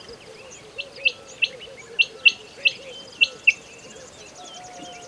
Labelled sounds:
Harlequin Quail (Coturnix delegorguei)
- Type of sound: song
- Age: adult
- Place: Gwassi South (near Magunga), Gwassi, Homa Bay County, Kenya
- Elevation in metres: 1200
- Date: 2023-06-02 07:00